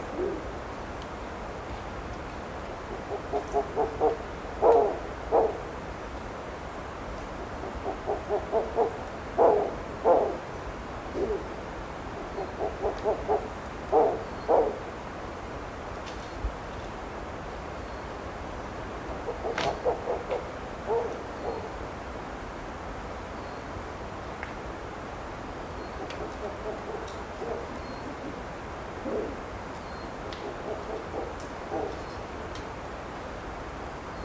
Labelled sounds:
Rufous-banded Owl (Strix albitarsis)
- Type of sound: song